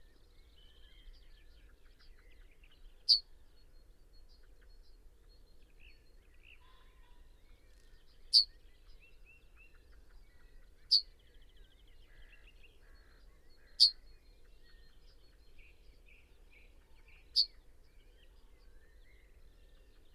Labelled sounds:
Yellowhammer (Emberiza citrinella)
- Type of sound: call
- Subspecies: citrinella
- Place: Ryedale District (near Helperthorpe), North Yorkshire, England, United Kingdom
- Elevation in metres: 80
- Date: 2018-04-08 05:01